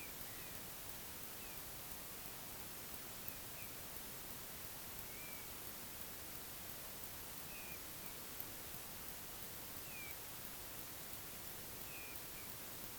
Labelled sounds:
Eurasian Bullfinch (Pyrrhula pyrrhula)